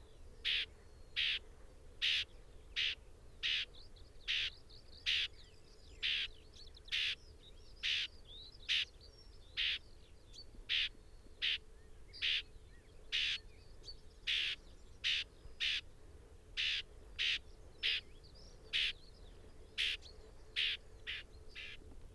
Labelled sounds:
Common Whitethroat (Curruca communis)
- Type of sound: call